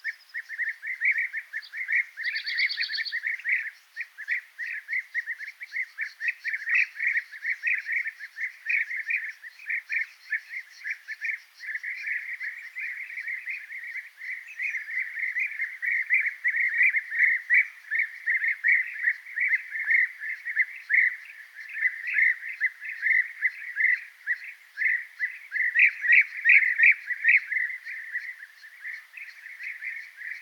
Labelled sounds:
European Bee-eater (Merops apiaster)
- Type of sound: flight call